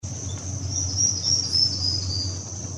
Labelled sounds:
Squamate Antbird (Myrmoderus squamosus)
- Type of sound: song
- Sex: male
- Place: Sitio Itabatatinga, Guarujá, São Paulo State, Brazil
- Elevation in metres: 20
- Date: 2019-04-08 08:00